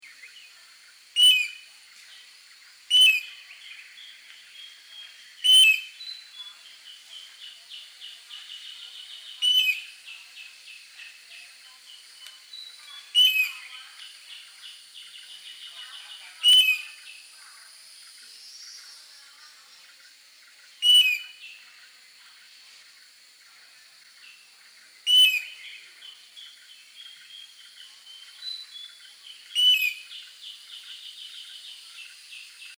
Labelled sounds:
Silver-breasted Broadbill (Serilophus lunatus)
- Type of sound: call
- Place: Khao Yai National Park, Nakhon Ratchasima, Thailand
- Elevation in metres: 780
- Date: 2002-04-20